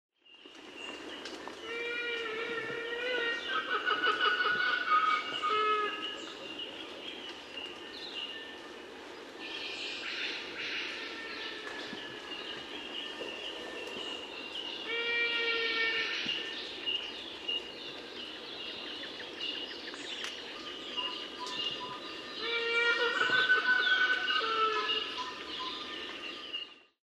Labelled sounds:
Trumpeter Hornbill (Bycanistes bucinator)
- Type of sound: call
- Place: Dlinza Forest Nature Reserve, Kwazulu-Natal, South Africa
- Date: 2014-11-01 08:00